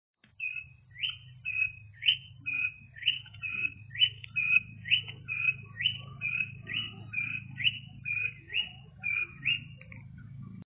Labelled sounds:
Greater Honeyguide (Indicator indicator)
- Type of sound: call
- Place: Matsangoni, Bahari, Kilifi County, Kenya
- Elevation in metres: 10
- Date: 2019-08-12 17:30